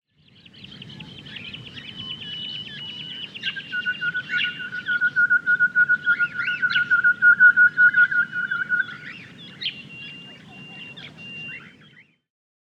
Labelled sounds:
Spiny-cheeked Honeyeater (Acanthagenys rufogularis)
- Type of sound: song
- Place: Paroo Darling National Park, New South Wales, Australia
- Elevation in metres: 120
- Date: 2020-08-30 10:00